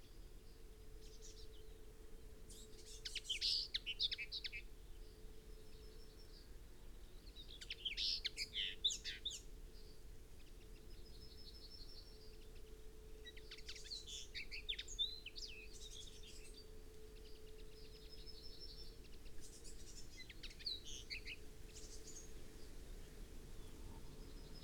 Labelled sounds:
Common Linnet (Linaria cannabina)
- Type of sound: song